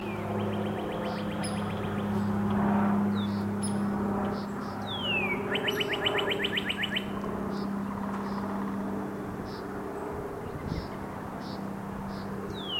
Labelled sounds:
Northern Rough-winged Swallow (Stelgidopteryx serripennis)
- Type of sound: flight call
- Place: Peterborough, Peterborough County, Ontario, Canada
- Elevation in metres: 220
- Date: 2015-05-04 06:00
- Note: Two birds flying overhead and calling. Habitat is wasteland with pond neighbouring on canal. Unfortunately quality is effected by louder birds over top of call